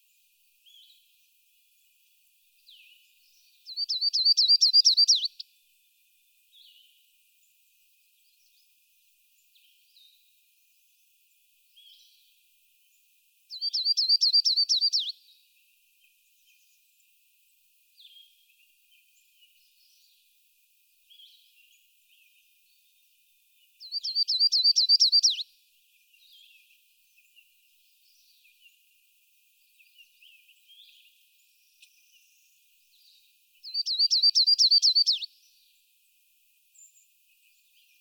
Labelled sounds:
Myrtle Warbler (Setophaga coronata)
- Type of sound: song
- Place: Baie Sainte Marguerite, Saguenay, Quebec, Canada
- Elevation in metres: 30
- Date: 2007-05-24 05:29